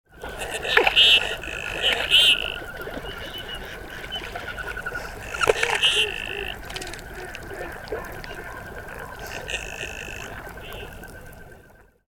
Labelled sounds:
Common Goldeneye (Bucephala clangula)
- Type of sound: song
- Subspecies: clangula
- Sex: female, male
- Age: adult
- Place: Gmina Serock (near Serock), Powiat legionowski, Mazowieckie, Poland
- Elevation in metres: 110
- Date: 2021-01-29 16:00